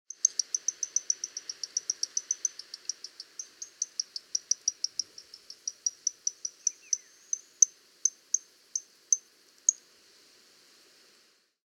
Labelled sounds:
Little Thornbird (Phacellodomus sibilatrix)
- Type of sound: call
- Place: North-east of Taco Pozo, Chaco, Argentina
- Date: 2013-10-22 16:00